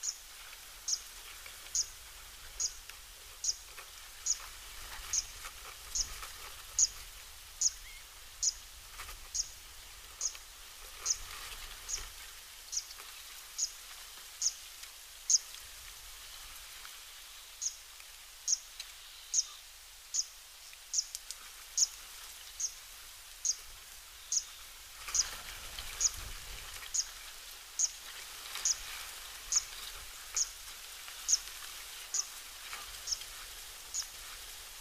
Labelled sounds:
Zitting Cisticola (Cisticola juncidis)
- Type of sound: flight call